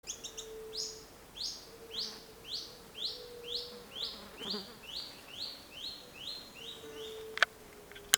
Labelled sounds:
Olivaceous Woodcreeper (Sittasomus griseicapillus)
- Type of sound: song
- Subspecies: sylviellus
- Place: Andresito, Misiones, Argentina
- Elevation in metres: 260
- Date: 2014-10-01 13:30